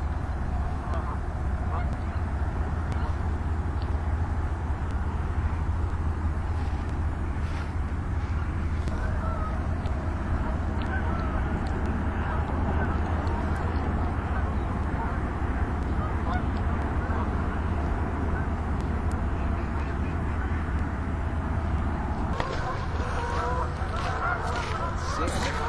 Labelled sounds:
Canada Goose (Branta canadensis)
- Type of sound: call